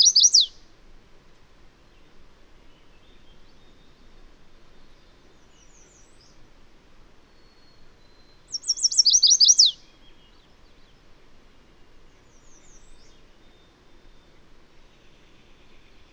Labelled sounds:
Chestnut-sided Warbler (Setophaga pensylvanica)
- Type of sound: song